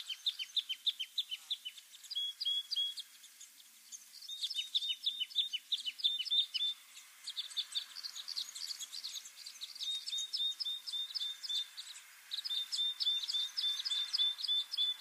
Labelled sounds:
Red Crossbill (Loxia curvirostra)